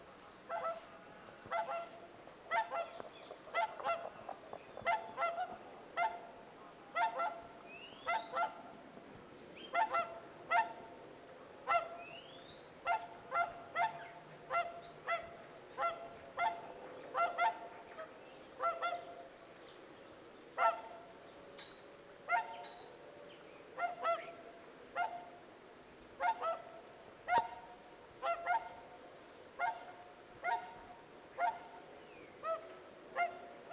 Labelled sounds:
Whooper Swan (Cygnus cygnus)
- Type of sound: alarm call
- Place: Gmina Zator (near Podolsze), oświęcimski, małopolskie, Poland
- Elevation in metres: 220
- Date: 2022-03-18 17:00
- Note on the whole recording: Family group was harassing by adult male of Mute Swan